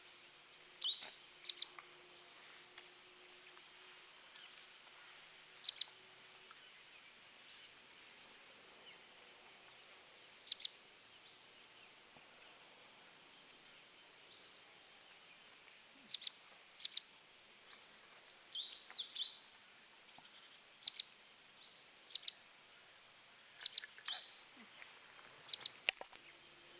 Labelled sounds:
Velvet-fronted Nuthatch (Sitta frontalis)
- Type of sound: call